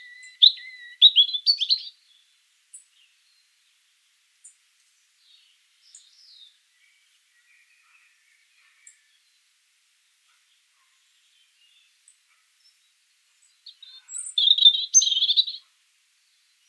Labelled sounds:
European Robin (Erithacus rubecula)
- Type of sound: song